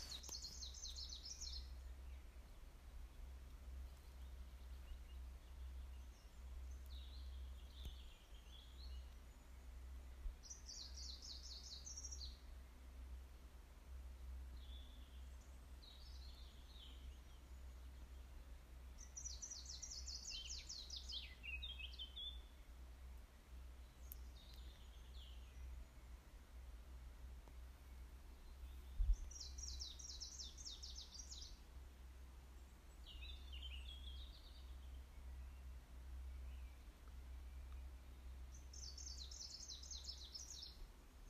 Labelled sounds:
Greenish Warbler (Phylloscopus trochiloides)
- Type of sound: song
- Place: Ostružná, Jeseník, Olomoucký kraj, Czech Republic
- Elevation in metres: 1200
- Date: 2019-05-31 12:00